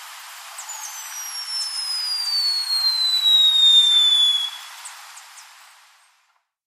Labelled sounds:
Sharpbill (Oxyruncus cristatus)
- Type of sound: song
- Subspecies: cristatus
- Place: Parque do Zizo, Sao Paulo State, Brazil
- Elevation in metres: 700
- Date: 2016-09-08 15:00